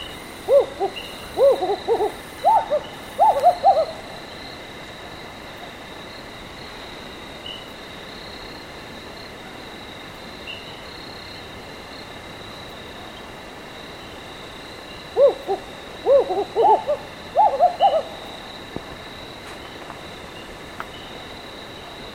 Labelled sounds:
African Wood Owl (Strix woodfordii)
- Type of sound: call, duet
- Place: Port Alfred, Eastern Cape, South Africa
- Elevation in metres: 0
- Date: 2016-07-04 18:31